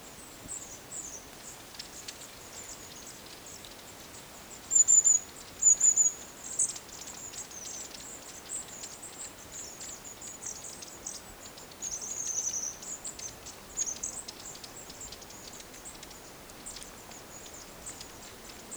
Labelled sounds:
Long-tailed Tit (Aegithalos caudatus)